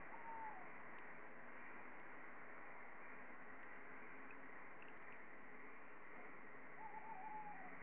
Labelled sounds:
Tawny Owl (Strix aluco)
- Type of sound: song
- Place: Vielmur-sur-Agout, Tarn, Occitanie, France
- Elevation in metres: 160
- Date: 2013-06-04 22:30